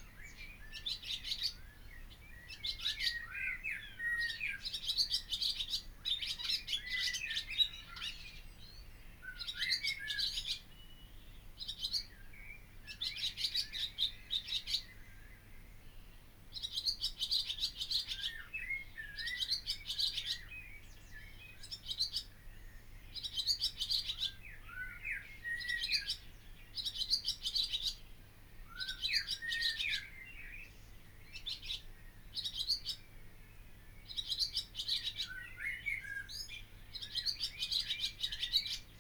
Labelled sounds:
Barn Swallow (Hirundo rustica)
- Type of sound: song